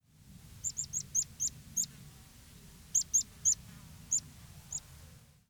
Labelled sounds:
Meadow Pipit (Anthus pratensis)
- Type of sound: flight call
- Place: Trizac, Cantal, Auvergne-Rhône-Alpes, France
- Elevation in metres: 1300
- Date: 2017-10-17 11:30